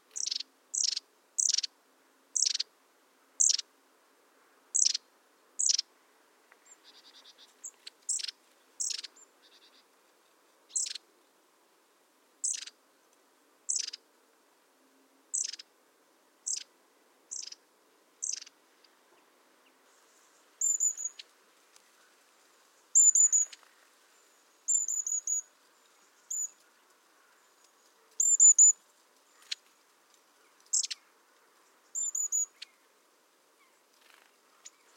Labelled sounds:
Long-tailed Tit (Aegithalos caudatus)
- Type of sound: call